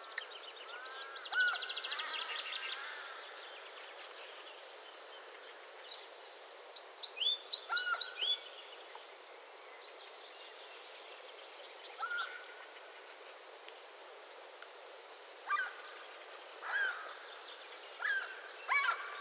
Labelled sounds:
Common Gull (Larus canus)